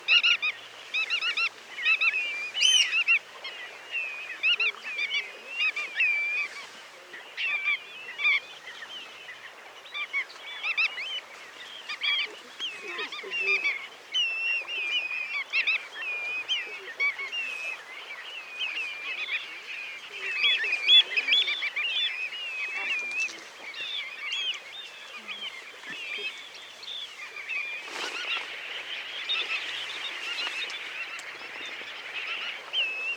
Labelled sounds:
Bar-tailed Godwit (Limosa lapponica)
- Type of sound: flight call
- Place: Saint-Quentin-en-Tourmont, Somme, Hauts-de-France, France
- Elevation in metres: 10
- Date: 2020-10-17 07:30